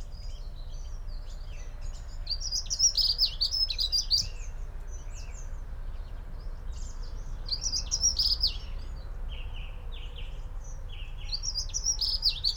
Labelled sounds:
Dunnock (Prunella modularis)
- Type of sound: song